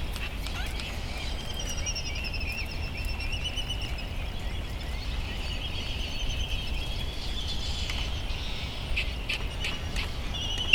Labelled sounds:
Laysan Albatross (Phoebastria immutabilis)